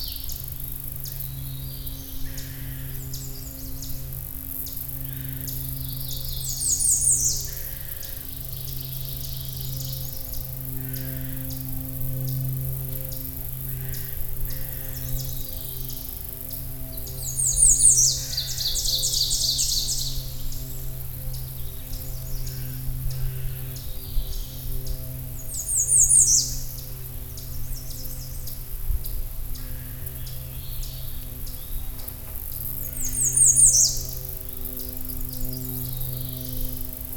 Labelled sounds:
American Redstart (Setophaga ruticilla)
- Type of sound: song